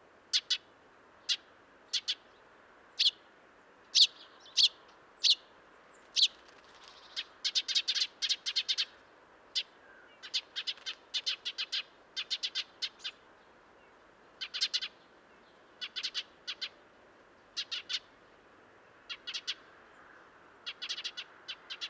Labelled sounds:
Eurasian Tree Sparrow (Passer montanus)
- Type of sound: call